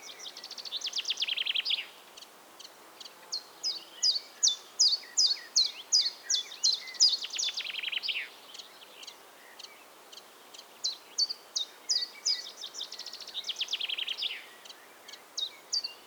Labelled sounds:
Common Chiffchaff (Phylloscopus collybita)
- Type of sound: song